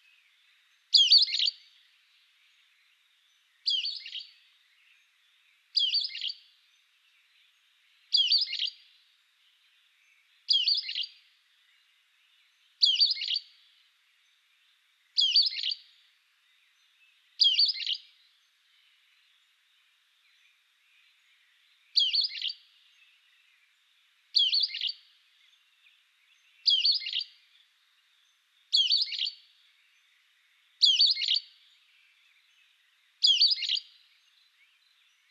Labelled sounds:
Sulphur-bellied Flycatcher (Myiodynastes luteiventris)
- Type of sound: dawn song